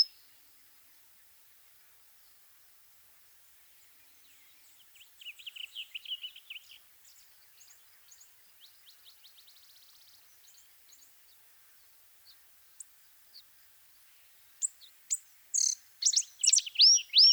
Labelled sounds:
Botteri's Sparrow (Peucaea botterii)